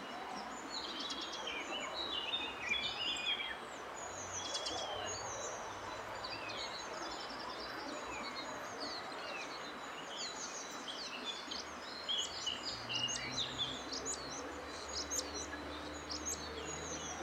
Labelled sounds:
Common Starling (Sturnus vulgaris)